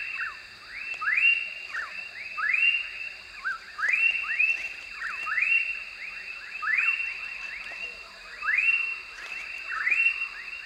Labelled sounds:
Blue-faced Honeyeater (Entomyzon cyanotis)
- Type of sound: song